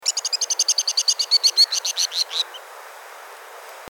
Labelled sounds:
White-throated Swift (Aeronautes saxatalis)
- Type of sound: flight call
- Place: La Sal Creek, Montrose County, Colorado, United States
- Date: 2007-04-16